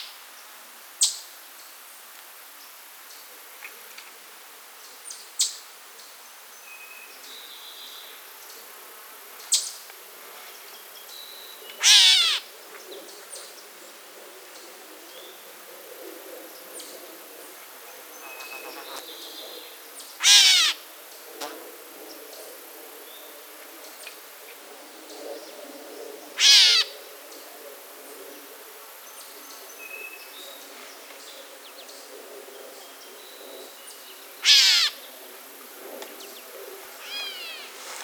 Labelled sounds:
Grey Catbird (Dumetella carolinensis)
- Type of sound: call